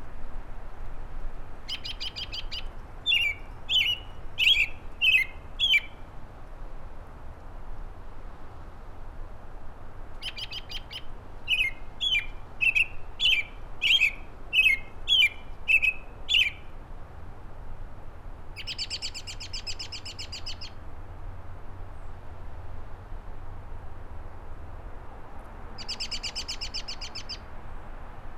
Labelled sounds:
American Robin (Turdus migratorius)